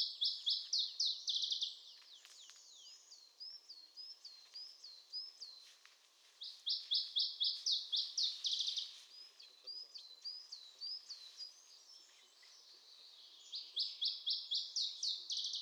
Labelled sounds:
Iberian Chiffchaff (Phylloscopus ibericus)
- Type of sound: song